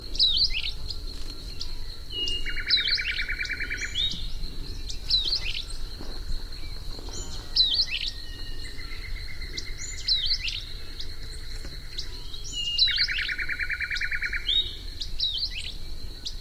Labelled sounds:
Sulphur-bellied Flycatcher (Myiodynastes luteiventris)
- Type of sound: song
- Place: Maninalcingo. entre Ahuehuetltlan y Piaxtla, Puebla, Mexico
- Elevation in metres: 1500
- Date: 2016-08-12 08:00
- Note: wildtronics mono amplified DR05 probably dawn song